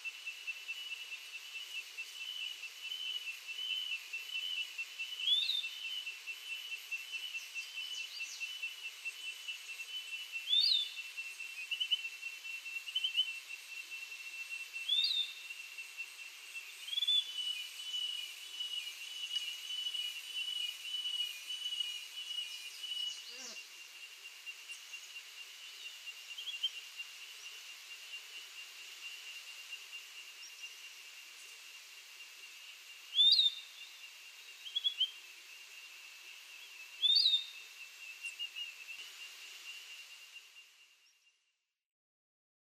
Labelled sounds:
Piratic Flycatcher (Legatus leucophaius)